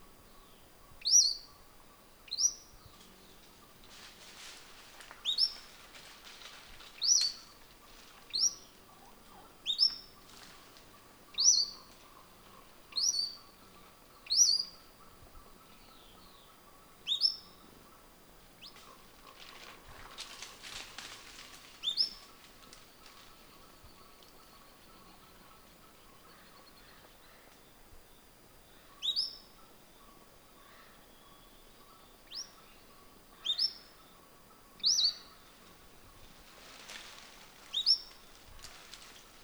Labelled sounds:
Cordilleran Flycatcher (Empidonax occidentalis)
- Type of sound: song